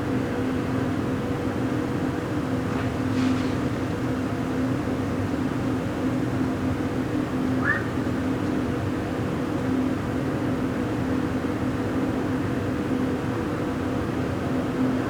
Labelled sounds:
Black-crowned Night Heron (Nycticorax nycticorax)
- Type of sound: nocturnal flight call